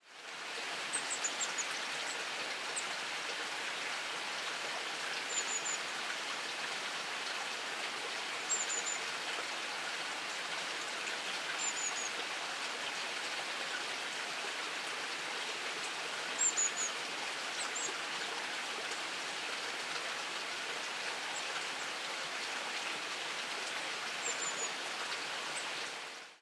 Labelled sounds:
Eurasian Blue Tit (Cyanistes caeruleus)
- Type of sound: call
- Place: Gemeinde Schlins (near Schlins), Feldkirch, Vorarlberg, Austria
- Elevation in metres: 550
- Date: 2021-12-23 14:00